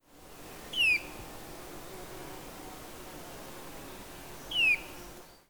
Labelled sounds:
Azores Bullfinch (Pyrrhula murina)
- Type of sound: call
- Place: S.Miguel, Açores, Portugal
- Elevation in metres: 700
- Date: 2015-07-04 18:30